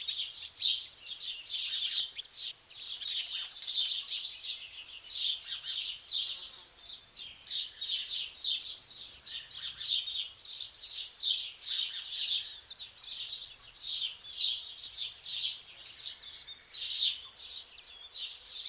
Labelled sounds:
House Sparrow (Passer domesticus)